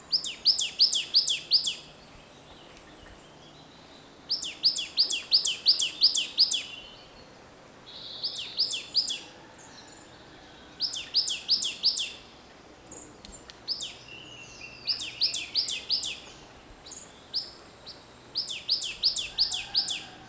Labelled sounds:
Coal Tit (Periparus ater)
- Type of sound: song